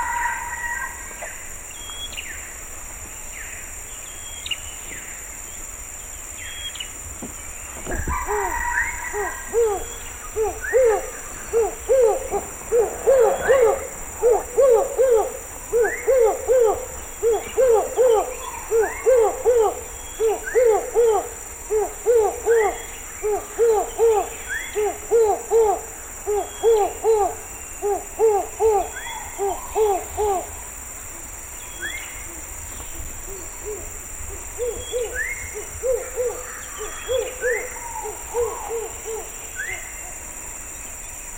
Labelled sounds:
White-crowned Hornbill (Berenicornis comatus)